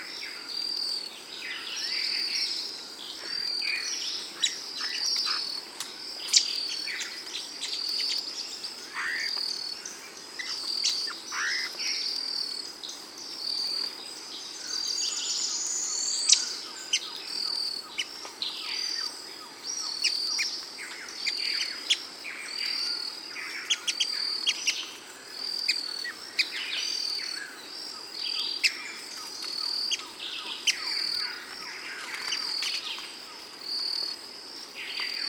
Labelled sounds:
Streak-capped Antwren (Terenura maculata)
- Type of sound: call